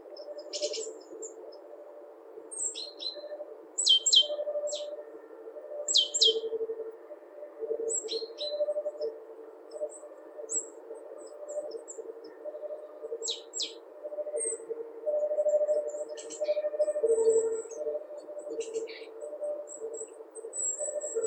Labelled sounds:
Great Tit (Parus major)